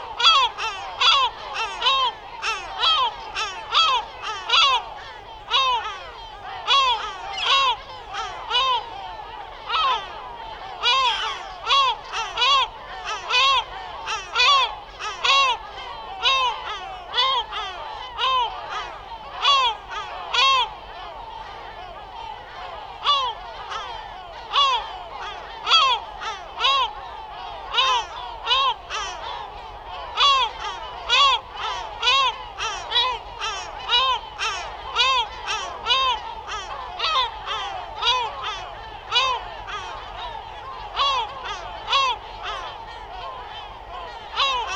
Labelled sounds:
Yellow-legged Gull (Larus michahellis)
- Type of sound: alarm call